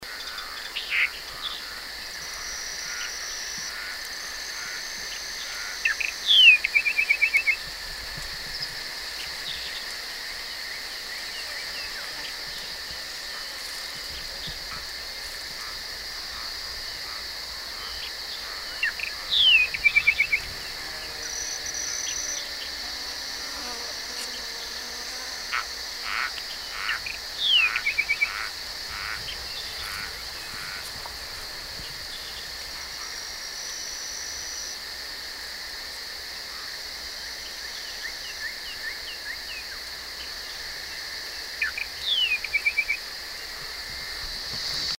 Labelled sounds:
Madagascar Swamp Warbler (Acrocephalus newtoni)
- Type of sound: song
- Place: Mananara Lodge, Anjozorobe, Madagascar
- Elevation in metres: 1300
- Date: 2013-12-15 09:30